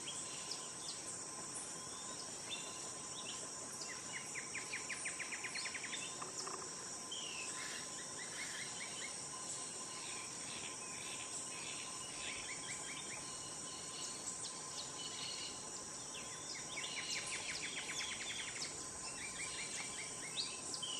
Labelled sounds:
Dugand's Antwren (Herpsilochmus dugandi)
- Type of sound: song
- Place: Peñas Rojas, laguna la Culebra, Solano, Caquetá., Colombia
- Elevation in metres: 170
- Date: 2018-04-13 08:48